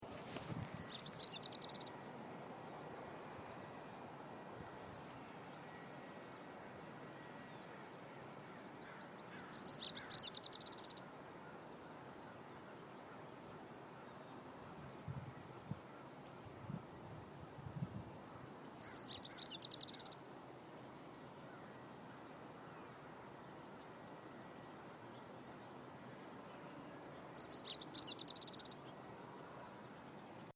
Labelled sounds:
Rufous-crowned Sparrow (Aimophila ruficeps)
- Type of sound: song
- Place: California Lutheran University, Thousand Oaks, Ventura County, California, United States
- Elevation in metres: 260
- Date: 2012-03-01 09:00
- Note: One of a pair of birds working through dense, prickly pear-dominated chaparral hillsides